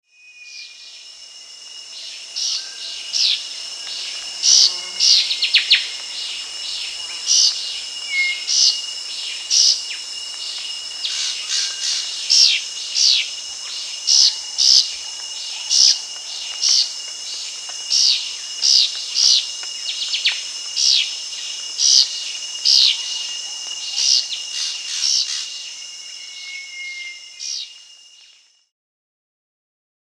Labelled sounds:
Maroon-breasted Philentoma (Philentoma velata)
- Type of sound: call, song
- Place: Danum Valley, Sabah, Borneo, Malaysia
- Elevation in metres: 240
- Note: score for descending calls